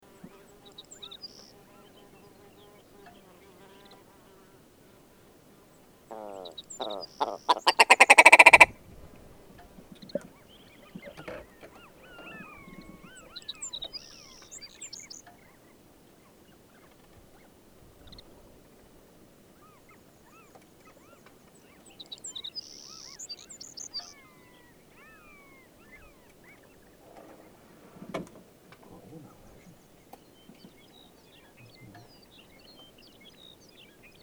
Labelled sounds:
Willow Ptarmigan (Lagopus lagopus)
- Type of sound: song
- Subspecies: alascensis
- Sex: male
- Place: Mile 37 Ridge, Teller Highway, Nome Census Area, Alaska, United States
- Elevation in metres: 300
- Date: 2015-06-03 06:20